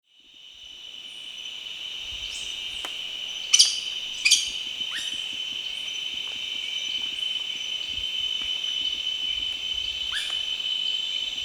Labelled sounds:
Black-necked Aracari (Pteroglossus aracari)
- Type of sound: call
- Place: Mana, piste ONF Dégrad Florian, French Guiana
- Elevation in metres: 20
- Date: 2010-09-02